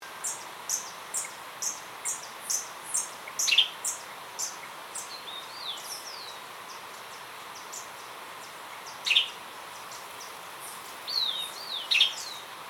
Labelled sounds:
Flame-colored Tanager (Piranga bidentata)
- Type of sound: call
- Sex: male
- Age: adult
- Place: Savegre Hotel, San Gerardo de Dota, Costa Rica
- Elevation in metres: 2400
- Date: 2020-12-12 05:30
- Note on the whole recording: About 5m away in hotel grounds on forest edge